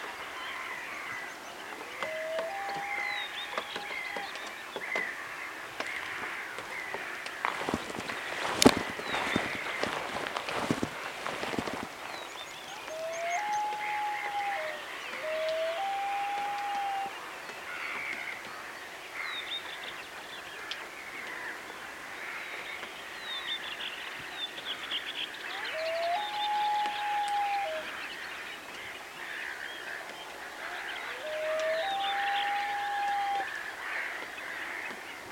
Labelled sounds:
Common Loon (Gavia immer)
- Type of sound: song